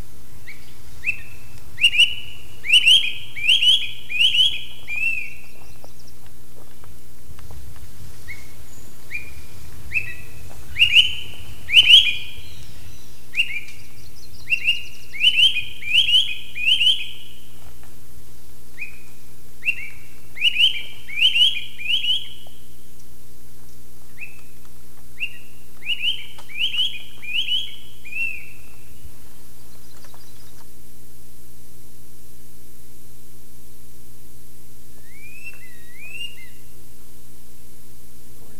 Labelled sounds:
Bright-rumped Attila (Attila spadiceus)